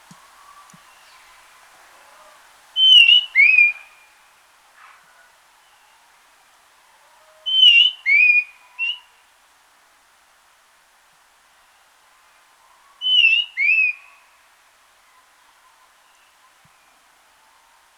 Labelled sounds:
Long-billed Thrush (Zoothera monticola)
- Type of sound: song